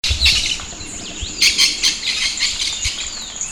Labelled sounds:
Maroon-bellied Parakeet (Pyrrhura frontalis)
- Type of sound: flight call
- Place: Caraguatatuba, Paraibuna, São Paulo, Brazil
- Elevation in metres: 800
- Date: 2015-10-19 07:30